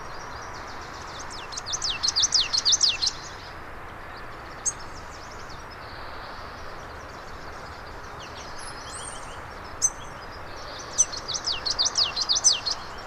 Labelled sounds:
Brown-headed Cowbird (Molothrus ater)
- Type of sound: call